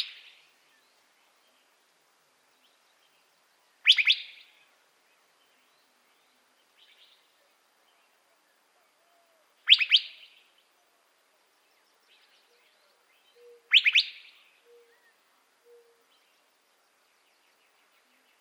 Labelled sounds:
Curve-billed Thrasher (Toxostoma curvirostre)
- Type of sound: call